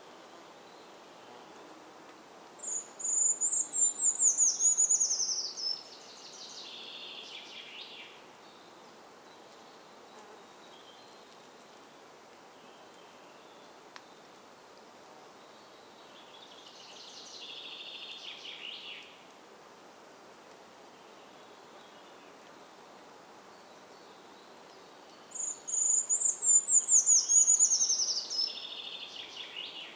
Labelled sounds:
Eurasian Treecreeper (Certhia familiaris)
- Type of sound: song